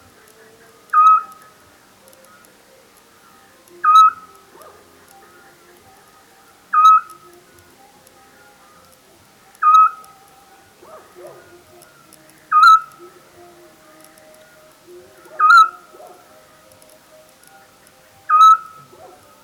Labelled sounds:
Eurasian Scops Owl (Otus scops)
- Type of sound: call
- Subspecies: scops
- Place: Ropa Valley, Kerkira, Ionian Islands, Peloponnisos Dytiki Ellada ke Ionio, Greece
- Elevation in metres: 40
- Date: 2016-05-29 02:00
- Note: Frogs, dogs and wedding music in the background